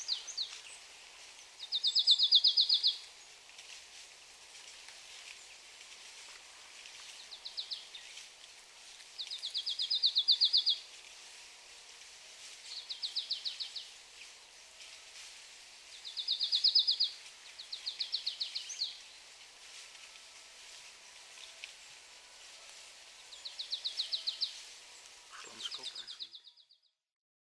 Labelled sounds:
Marsh Tit (Poecile palustris)
- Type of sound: song